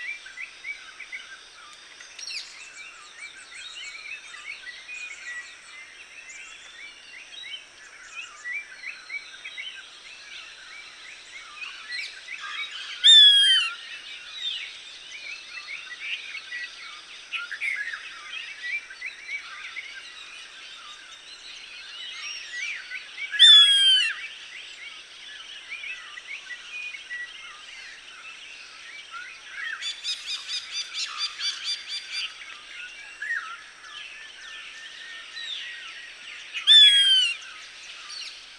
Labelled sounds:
Lesser Yellownape (Picus chlorolophus)
- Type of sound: call